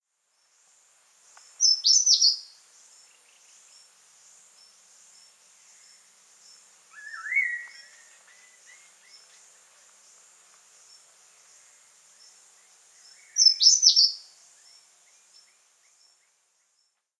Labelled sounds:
Chestnut-headed Tesia (Cettia castaneocoronata)
- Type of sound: song
- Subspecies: castaneocoronata
- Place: Mount Victoria, Myanmar
- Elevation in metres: 2350
- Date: 2019-11-21 16:45
- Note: Same individual as XC509407